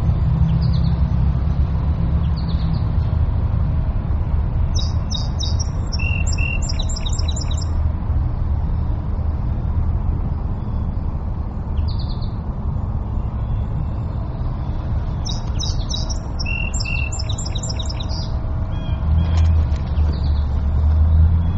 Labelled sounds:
Song Sparrow (Melospiza melodia)
- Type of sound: song